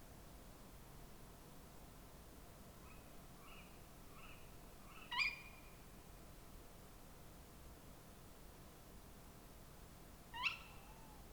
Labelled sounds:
Tawny Owl (Strix aluco)
- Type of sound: call